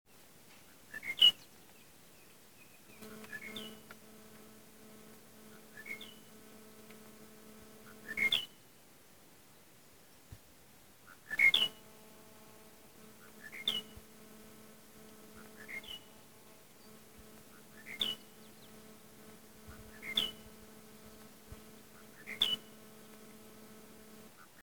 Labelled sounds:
Monotonous Lark (Mirafra passerina)
- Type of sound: call
- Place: Mapungubwe National Park, South Africa
- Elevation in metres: 550
- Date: 2014-12-10 10:00